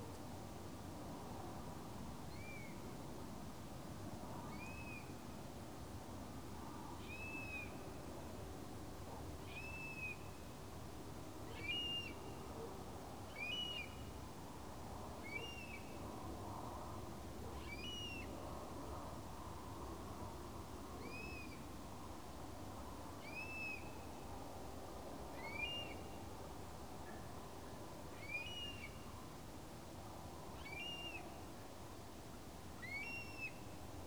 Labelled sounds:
Eurasian Stone-curlew (Burhinus oedicnemus)
- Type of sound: call, flight call, nocturnal flight call
- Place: Arrondissement de la Rochelle (near Saint-Xandre), Charente-Maritime, Nouvelle-Aquitaine, France
- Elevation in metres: 20
- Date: 2024-02-28 00:40